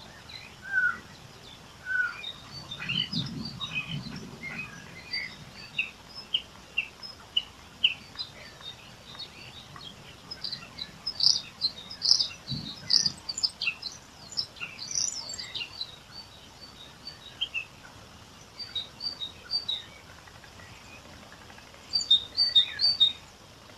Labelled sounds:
Common Starling (Sturnus vulgaris)
- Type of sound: song